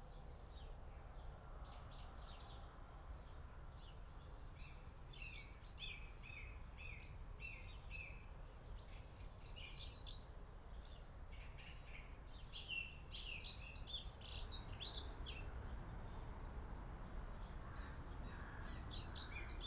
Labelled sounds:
Dunnock (Prunella modularis)